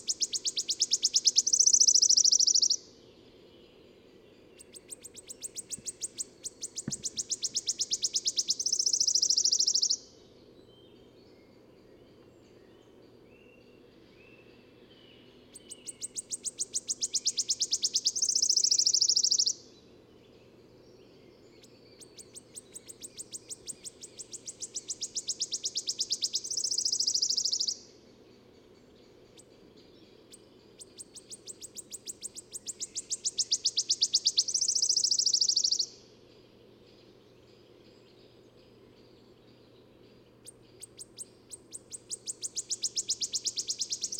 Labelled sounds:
Wood Warbler (Phylloscopus sibilatrix)
- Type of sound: song